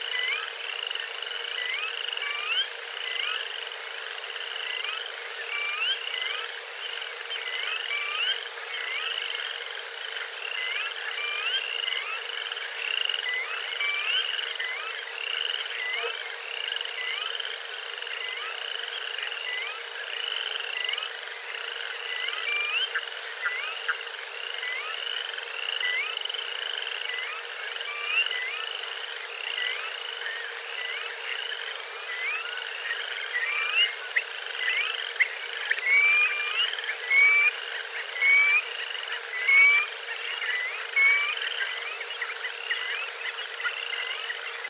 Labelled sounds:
Sora (Porzana carolina)